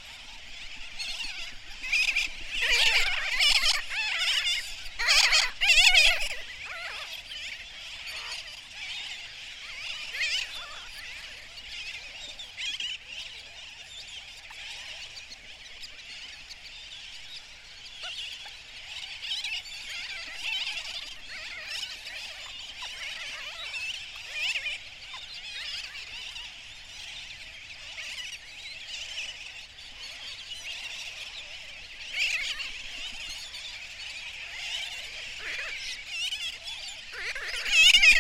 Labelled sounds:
Sooty Tern (Onychoprion fuscatus)
- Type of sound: call